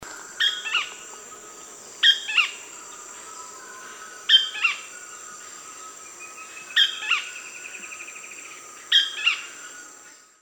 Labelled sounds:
Ruddy Spinetail (Synallaxis rutilans)
- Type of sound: song
- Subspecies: rutilans
- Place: Brazil Cristalino Jungle Lodge, MT, Brazil
- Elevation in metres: 250
- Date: 2003-11-29 07:45